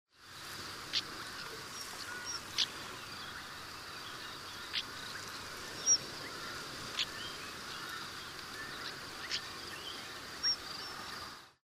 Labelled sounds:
African Stonechat (Saxicola torquatus)
- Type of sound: call
- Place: Creighton area, Kwazulu-Natal, South Africa
- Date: 2014-10-27 17:00